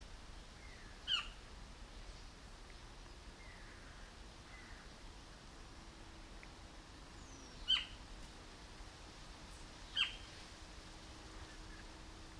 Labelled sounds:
Eurasian Golden Oriole (Oriolus oriolus)
- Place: Eğirdir, Eğirdir, Isparta, Turkey
- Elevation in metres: 900
- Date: 2021-07-20 12:30